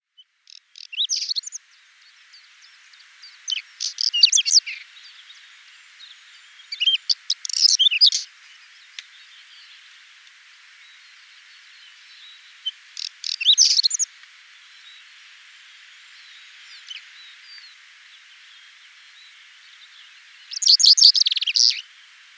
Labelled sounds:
Whinchat (Saxicola rubetra)
- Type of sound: song
- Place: Tromsdalen, Verdal, Nord-Trøndelag, Norway
- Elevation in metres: 260
- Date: 2015-05-18 06:00